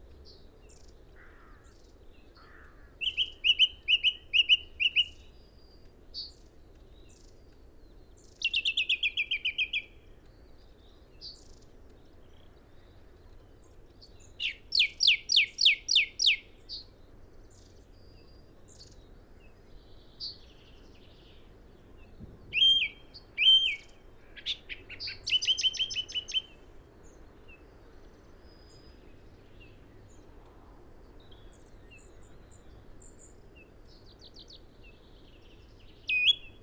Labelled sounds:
Song Thrush (Turdus philomelos)
- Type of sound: song